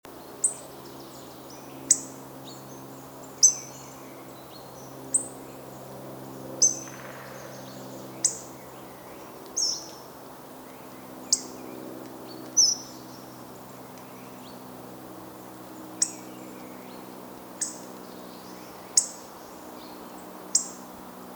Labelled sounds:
Hawfinch (Coccothraustes coccothraustes)
- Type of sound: call
- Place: Hardtwald, Karlsruhe, Baden-Württemberg, Germany
- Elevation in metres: 115
- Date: 2009-03-01 14:58